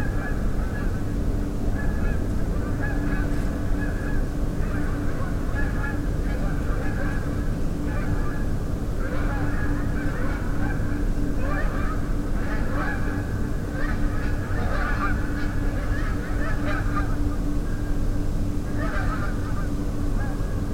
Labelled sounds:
Canada Goose (Branta canadensis)
- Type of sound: nocturnal flight call